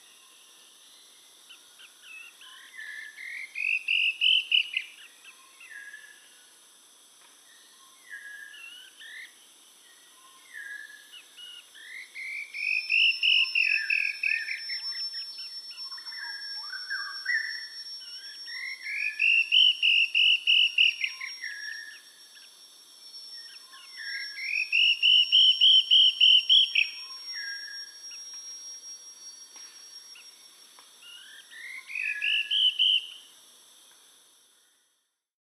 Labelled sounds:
Square-tailed Drongo-Cuckoo (Surniculus lugubris)
- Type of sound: call